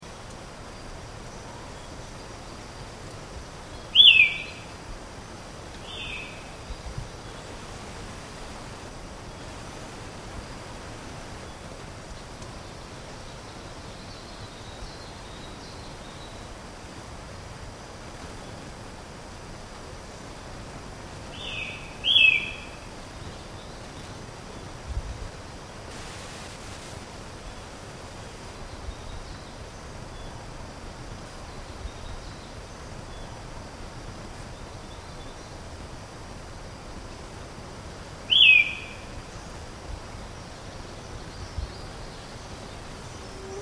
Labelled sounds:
Green-backed Robin (Pachycephalopsis hattamensis)
- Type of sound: song
- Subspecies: hattamensis
- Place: Arfak Mountain Trek, near Mokwan Village, Irian Jaya Barat, Papua, Indonesia
- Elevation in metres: 1800
- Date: 2012-10-29 09:00
- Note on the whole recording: Recorded at Vogelkop Bowerbird Hide, bird appeared all the time